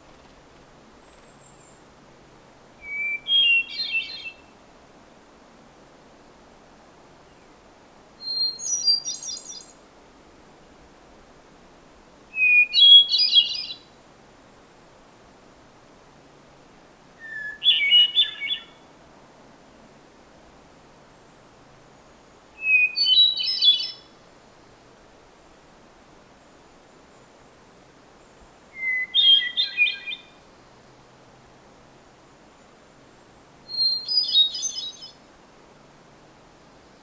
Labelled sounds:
Hermit Thrush (Catharus guttatus)
- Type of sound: song